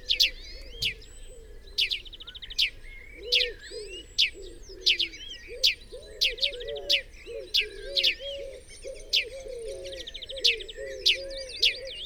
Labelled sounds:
Eurasian Tree Sparrow (Passer montanus)